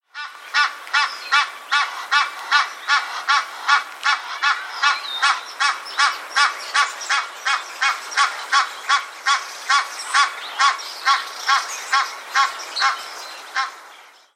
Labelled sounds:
Egyptian Goose (Alopochen aegyptiaca)
- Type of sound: call
- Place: Port Alfred, Eastern Cape, South Africa
- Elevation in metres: 0
- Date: 2017-05-15 07:55
- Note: Pair calling from top of telephone pole in the early morning